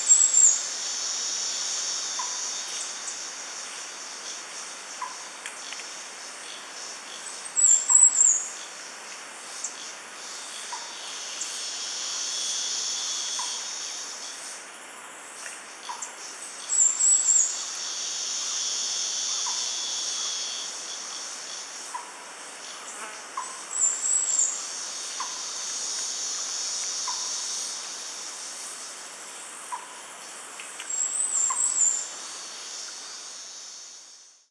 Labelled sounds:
Chestnut-crowned Warbler (Phylloscopus castaniceps)
- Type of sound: song